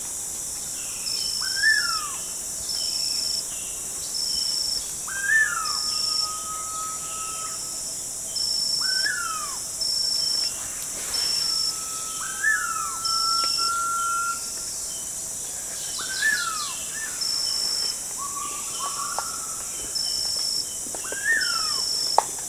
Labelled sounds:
Blue-headed Pitta (Hydrornis baudii)
- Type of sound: song
- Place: Sabah; Danum Valley Conservation Area, Malaysia
- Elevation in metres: 550
- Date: 2018-02-23 10:00